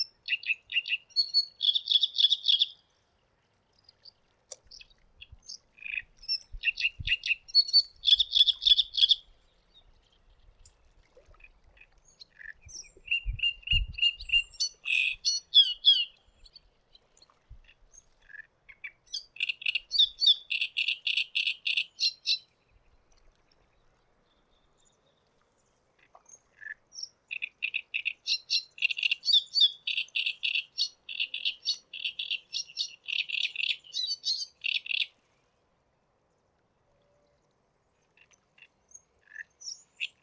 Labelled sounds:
Great Reed Warbler (Acrocephalus arundinaceus)
- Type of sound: song
- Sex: male
- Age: adult
- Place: Paratico, Provincia di Brescia, Lombardia, Italy
- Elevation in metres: 180
- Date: 2023-05-05 17:00